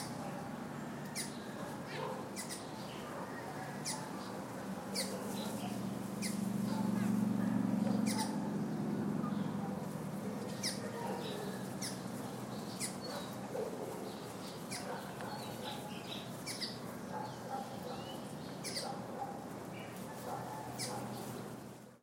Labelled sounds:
Bronzed Cowbird (Molothrus aeneus)
- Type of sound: begging call